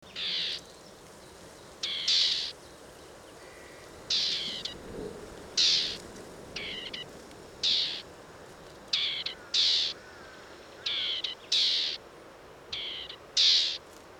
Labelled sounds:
Dartford Warbler (Curruca undata)
- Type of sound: call
- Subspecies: dartfordiensis
- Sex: female, male
- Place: Fontainebleau, Seine-et-Marne, Île-de-France, France
- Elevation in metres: 130
- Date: 2015-05-12 09:30
- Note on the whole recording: A pair with food in the beak to feed chicks